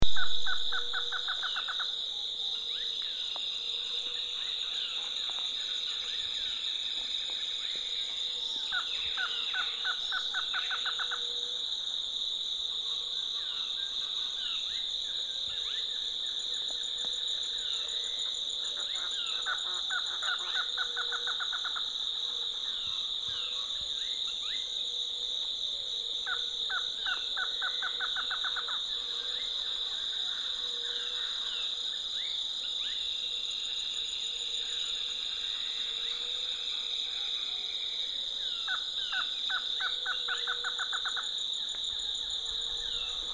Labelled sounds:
Northern Slaty Antshrike (Thamnophilus punctatus)
- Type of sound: song
- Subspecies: huallagae
- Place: Quebrada Upaquihua (Tarapoto) San Martin, Peru
- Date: 2009-07-07 6:30